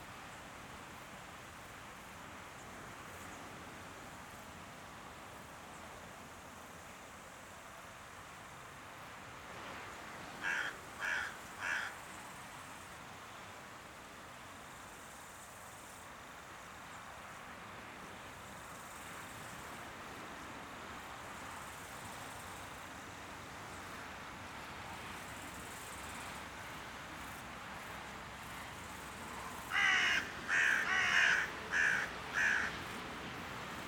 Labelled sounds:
Carrion Crow (Corvus corone)
- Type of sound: call